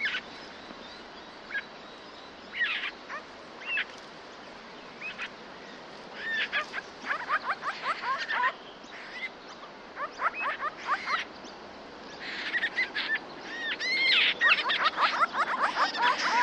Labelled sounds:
Grey-crowned Babbler (Pomatostomus temporalis)
- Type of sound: song